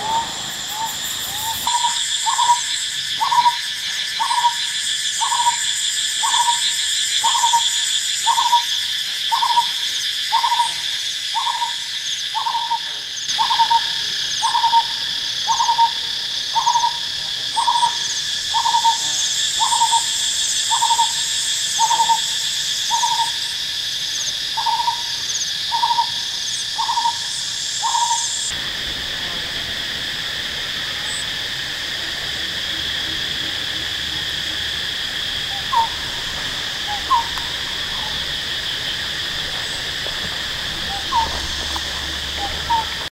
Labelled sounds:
Lineated Barbet (Psilopogon lineatus)
- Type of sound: song